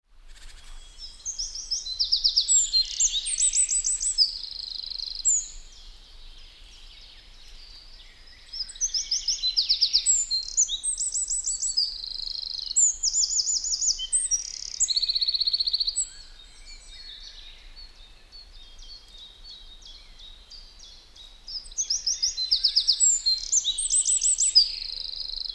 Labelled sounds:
Eurasian Wren (Troglodytes troglodytes)
- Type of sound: song
- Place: Gmina Iłowo-Osada (near Iłowo-Osada), Działdowo County, Warmian-Masurian Voivodeship, Poland
- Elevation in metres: 140
- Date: 2017-04-08 08:30